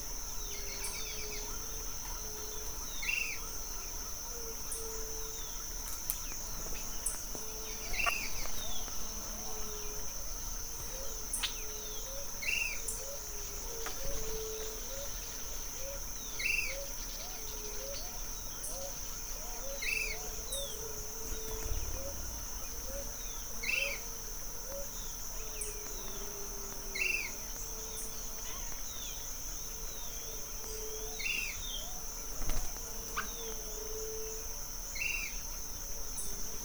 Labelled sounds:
Short-crested Flycatcher (Myiarchus ferox)